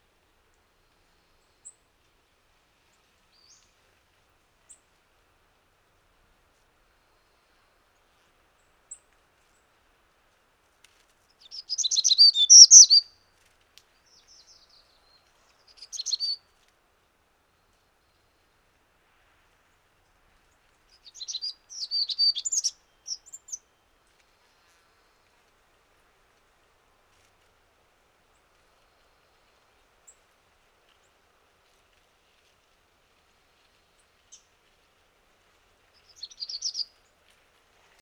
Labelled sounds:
Hermit Warbler (Setophaga occidentalis)
- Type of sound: song